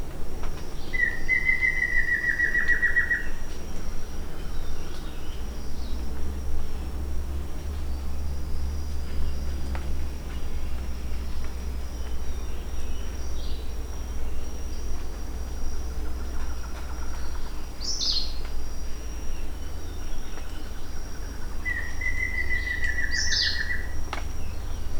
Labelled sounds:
Mayan Antthrush (Formicarius moniliger)
- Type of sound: song
- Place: Pooks Hill Lodge (near Springfield), Cayo District, Belize
- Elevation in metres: 90
- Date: 2023-04-21 07:22